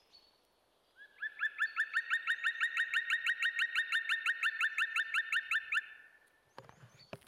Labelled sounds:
Black Woodpecker (Dryocopus martius)
- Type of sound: call
- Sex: male
- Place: Elspeet, Nunspeet, Gelderland, Netherlands
- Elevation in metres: 40
- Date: 2015-06-13 06:00